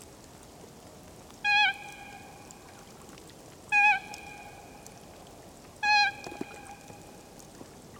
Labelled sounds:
Eurasian Coot (Fulica atra)
- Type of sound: call, flight call
- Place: Villeneuve-d'Ascq, Nord, Hauts-de-France, France
- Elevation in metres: 20
- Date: 2021-02-08 00:57
- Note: Soundtrap by the shore